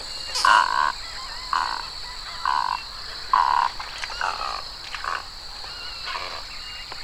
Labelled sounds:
Great Egret (Ardea alba)
- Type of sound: ID certainty 100%. (Archiv. tape 376 side B track 14 seq. A)